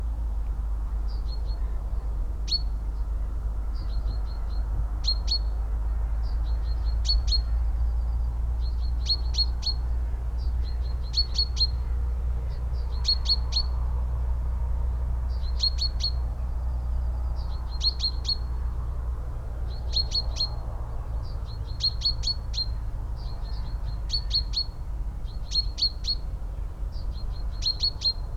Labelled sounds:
Common Chaffinch (Fringilla coelebs)
- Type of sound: call, song
- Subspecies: coelebs
- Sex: male
- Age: adult
- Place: Ryedale District, (near Helperthorpe), North Yorkshire, England, United Kingdom
- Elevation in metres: 90
- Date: 2021-03-01 08:07
- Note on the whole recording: Chaffinch call ... song ... upward facing SASS to Zoom H5 ... taken from extended unattended recording ... background noise ... includes a passing cyclist